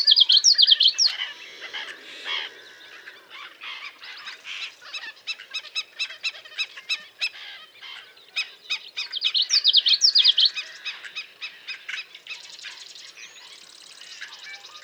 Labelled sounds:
Common Yellowthroat (Geothlypis trichas)
- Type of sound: song